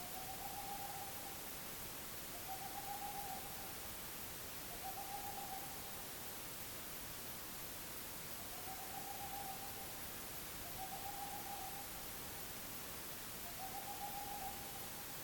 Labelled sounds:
Boreal Owl (Aegolius funereus)